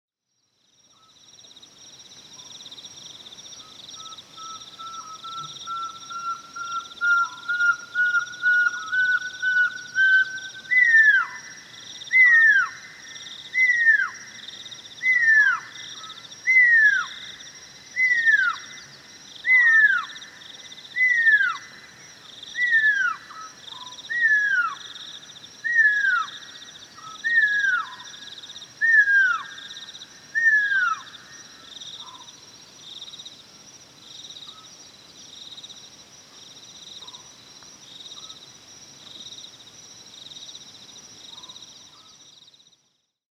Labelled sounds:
Pearl-spotted Owlet (Glaucidium perlatum)
- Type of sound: song
- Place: Manyeleti Game Reserve, South Africa
- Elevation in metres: 360
- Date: 2023-08-30 19:30